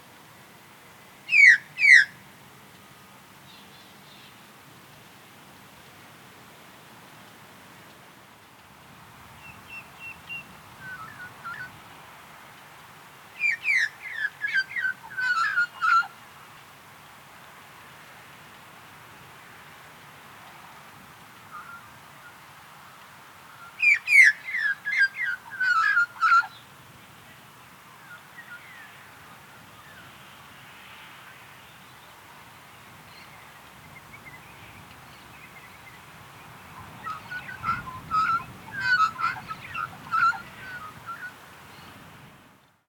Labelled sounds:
Australian Magpie (Gymnorhina tibicen)
- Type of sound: song